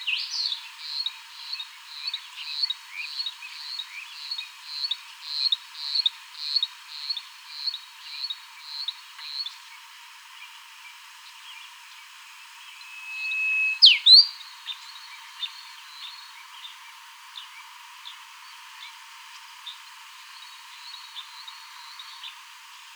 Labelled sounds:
Russet Bush Warbler (Locustella mandelli)
- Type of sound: song